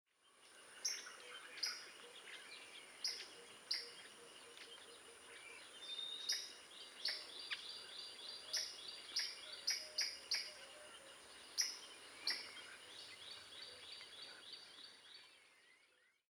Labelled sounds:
Blue Malkoha (Ceuthmochares aereus)
- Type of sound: call
- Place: Kakum NP, Ghana
- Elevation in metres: 140
- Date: 2017-11-06 11:10